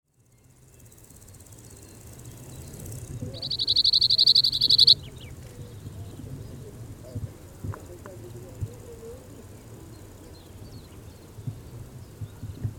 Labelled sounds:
Cirl Bunting (Emberiza cirlus)
- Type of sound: song
- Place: Tornby Klitplantage, Hirtshals, Hjørring Municipality, North Denmark Region, Denmark
- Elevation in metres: 30
- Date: 2019-07-12 17:00
- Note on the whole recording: Adult male frequently singing in periods. Very rare in Denmark, this is the 2nd record for the country. Much background talking etc, the second day - was seen and heard on the location for more than a week